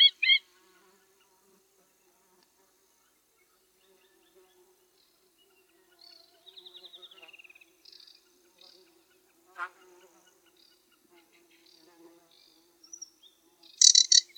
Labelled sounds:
Aquatic Warbler (Acrocephalus paludicola)
- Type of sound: song